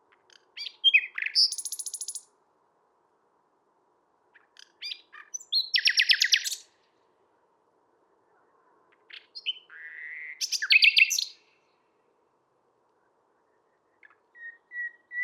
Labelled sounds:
Common Nightingale (Luscinia megarhynchos)
- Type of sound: song